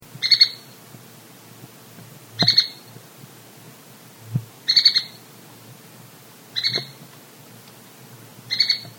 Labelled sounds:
Trilling Tapaculo (Scytalopus parvirostris)
- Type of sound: alarm call
- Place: Old rd Cochabamba - V. Tunari, Camp 1; Carrasco NP, Cochabamba, Bolivia
- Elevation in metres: 2500
- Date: 1996-01-07 7:25